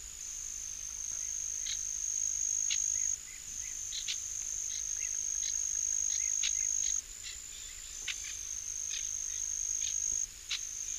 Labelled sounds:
Eurasian Reed Warbler (Acrocephalus scirpaceus)
- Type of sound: call